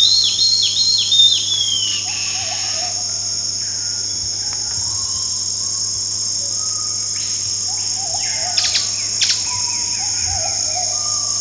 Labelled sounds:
Hairy-crested Antbird (Rhegmatorhina melanosticta)
- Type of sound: call